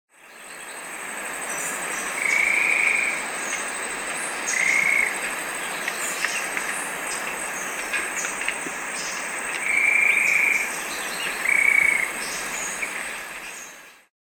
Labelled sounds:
Spot-crowned Antvireo (Dysithamnus puncticeps)
- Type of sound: call
- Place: Esmeraldas: Playa de Oro, village and vicinity, Río Santiago, Ecuador
- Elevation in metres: 120
- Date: 1997-02-22